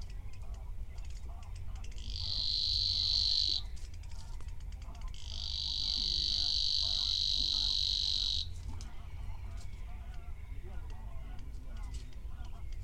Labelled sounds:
Savi's Warbler (Locustella luscinioides)
- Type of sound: song